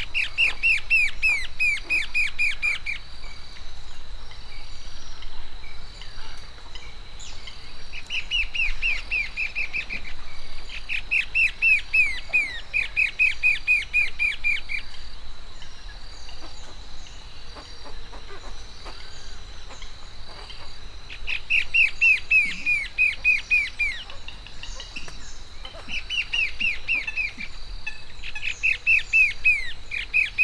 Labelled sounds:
Silvery-flanked Antwren (Myrmotherula luctuosa)